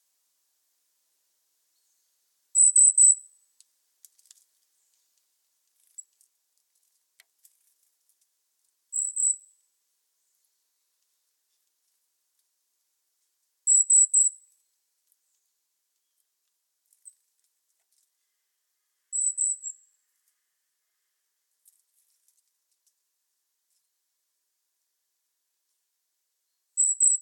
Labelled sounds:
Goldcrest (Regulus regulus)
- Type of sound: call
- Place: Raizeux, Yvelines, Île-de-France, France
- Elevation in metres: 150
- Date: 2020-01-17 09:00